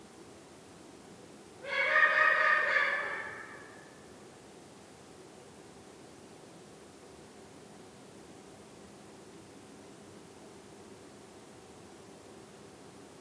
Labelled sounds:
Eurasian Eagle-Owl (Bubo bubo)
- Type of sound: song
- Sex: female, male
- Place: Kalmthout, Antwerpen, Vlaanderen, Belgium
- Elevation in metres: 20
- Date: 2020-10-12 02:00